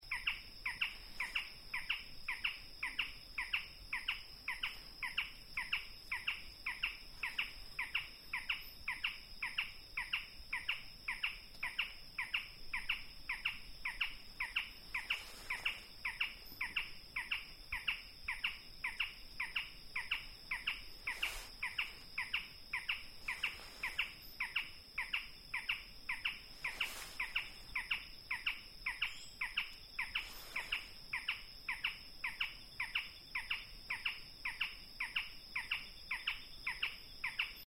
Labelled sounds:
Long-tailed Tapaculo (Scytalopus micropterus)
- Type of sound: song
- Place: RNA Reinita Cielo Azul, San Vicente de Chucuri, Santander, Colombia
- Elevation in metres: 1700
- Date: 2013-06-18 14:00